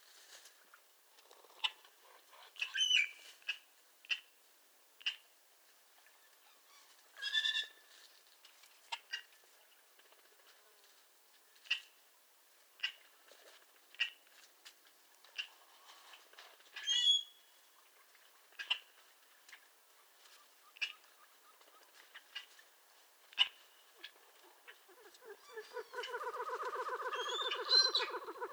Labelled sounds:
Great-tailed Grackle (Quiscalus mexicanus)